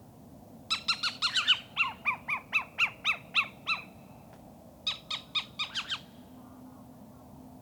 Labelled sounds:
Little Owl (Athene noctua)
- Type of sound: call
- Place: near Hessay, York, England, United Kingdom
- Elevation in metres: 20
- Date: 2020-12-31 04:30